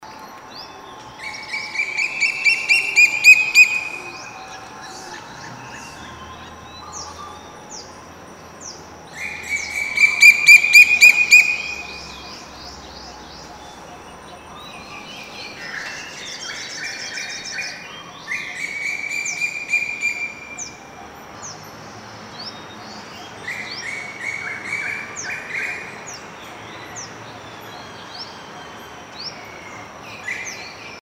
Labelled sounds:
Asian Koel (Eudynamys scolopaceus)
- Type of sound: call
- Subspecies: malayanus
- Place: Pakarung Guest House, Muang Phetchaburi, Thailand
- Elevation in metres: 5
- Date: 2012-01-23
- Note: Several birds chasing each other around outside the hotel